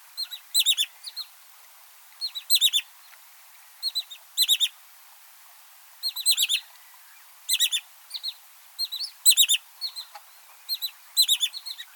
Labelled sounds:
Wood Sandpiper (Tringa glareola)
- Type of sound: call